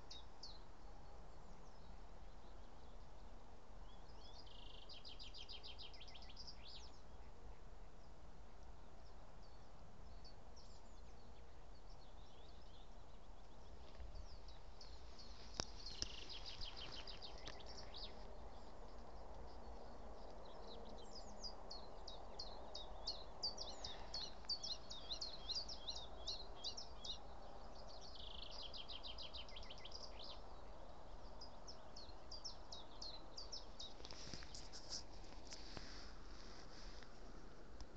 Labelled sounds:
Bluethroat (Luscinia svecica)